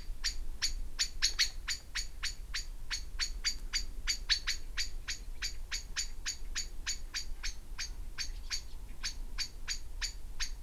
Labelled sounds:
Common Blackbird (Turdus merula)